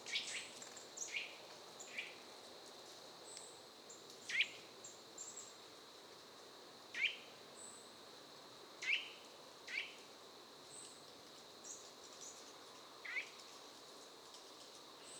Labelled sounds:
Eurasian Nuthatch (Sitta europaea)